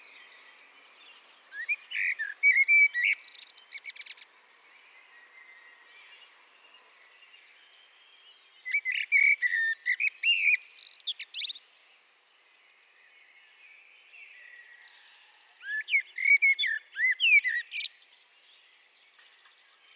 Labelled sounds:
Common Blackbird (Turdus merula)
- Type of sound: song
- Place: Arrondissement de Rouen (near Rives-en-Seine), Seine-Maritime, Normandie, France
- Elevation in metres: 10
- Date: 2022-05-20 21:51